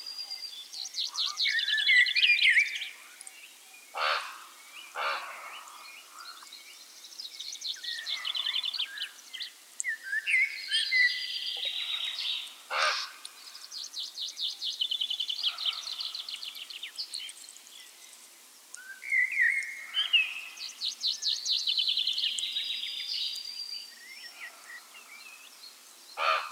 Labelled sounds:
Northern Raven (Corvus corax)
- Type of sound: call